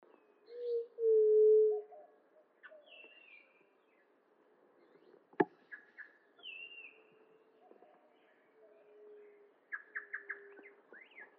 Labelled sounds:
White-tipped Dove (Leptotila verreauxi)
- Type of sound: song
- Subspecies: angelica
- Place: Arroyo La Aduana, Álamos, Sonora, Mexico
- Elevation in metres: 500
- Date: 2018-07-23 09:50
- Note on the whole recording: L. v. santiago now = angelica